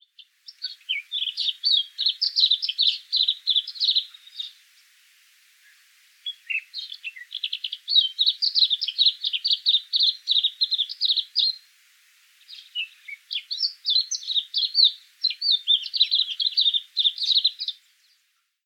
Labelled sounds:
Orange River White-eye (Zosterops pallidus)
- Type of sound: call
- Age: adult
- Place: City of Matlosana (near Klerksdorp), Southern DC, North West, South Africa
- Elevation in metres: 1300
- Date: 2020-01-08 16:00
- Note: Calling from inside thick shrub